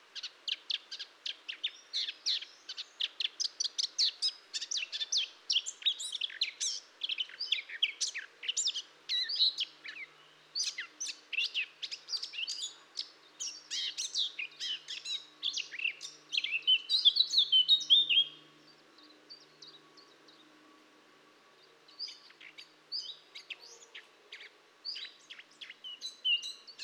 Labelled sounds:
Eurasian Blackcap (Sylvia atricapilla)
- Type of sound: song